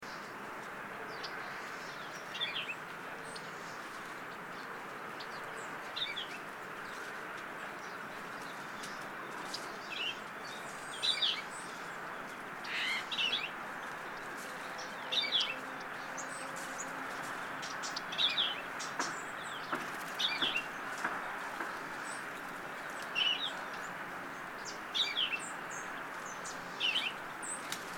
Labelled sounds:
Purple Finch (Haemorhous purpureus)
- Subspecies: californicus